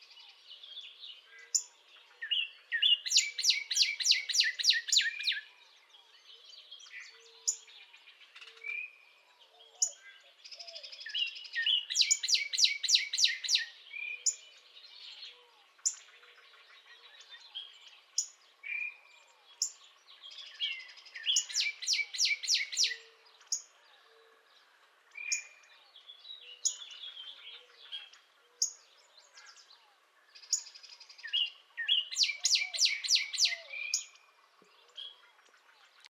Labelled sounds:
Northern Cardinal (Cardinalis cardinalis)